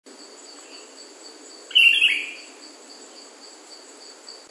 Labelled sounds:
Sooty-headed Bulbul (Pycnonotus aurigaster)
- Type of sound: call
- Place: Tambon Mae San, Amphoe Hang Chat, Chang Wat Lampang, Thailand
- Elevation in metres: 300
- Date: 2017-08-20 10:00